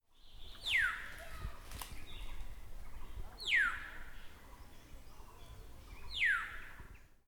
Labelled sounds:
Black-hooded Oriole (Oriolus xanthornus)
- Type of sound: song
- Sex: male
- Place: Tura, West Garo Hills, Meghalaya, India
- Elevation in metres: 220
- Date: 2020-02-09 08:30
- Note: Sal forest. Sitting on canopy top